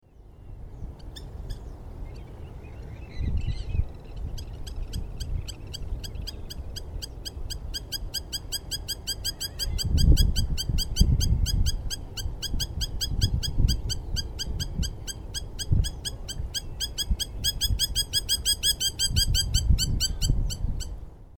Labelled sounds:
Spur-winged Lapwing (Vanellus spinosus)
- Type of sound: alarm call
- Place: Technopôle, Dakar, Senegal
- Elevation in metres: 1
- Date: 2013-01-13 09:30